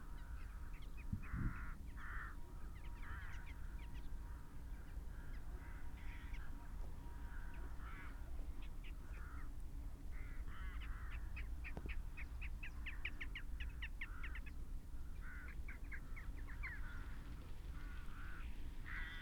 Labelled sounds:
Rook (Corvus frugilegus)